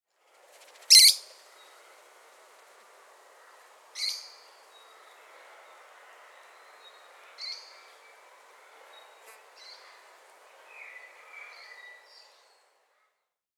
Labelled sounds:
Musk Lorikeet (Glossopsitta concinna)
- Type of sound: call
- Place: Peter Murrell Conservation Area, Tas, Australia
- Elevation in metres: 60
- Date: 2020-11-18 10:30